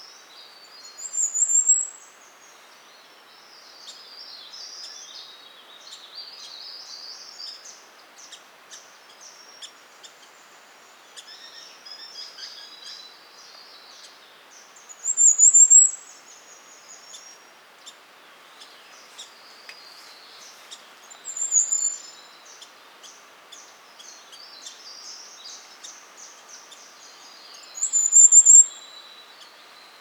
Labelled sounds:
Yellow-breasted Warbler (Phylloscopus montis)